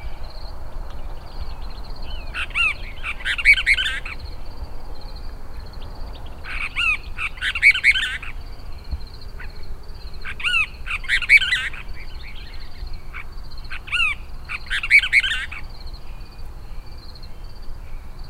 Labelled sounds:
Cassin's Kingbird (Tyrannus vociferans)
- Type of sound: dawn song